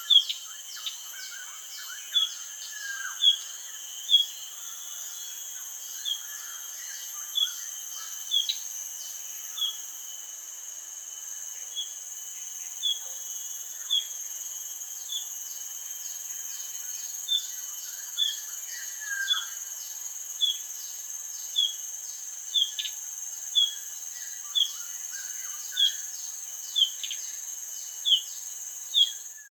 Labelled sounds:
Yellow-rumped Flycatcher (Ficedula zanthopygia)
- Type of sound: call